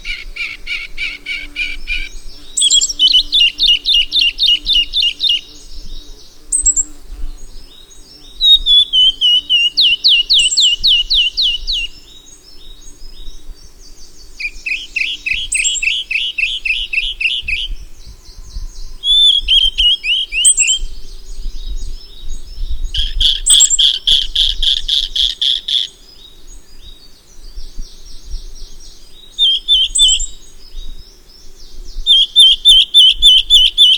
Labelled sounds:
Zappey's Flycatcher (Cyanoptila cumatilis)
- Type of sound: song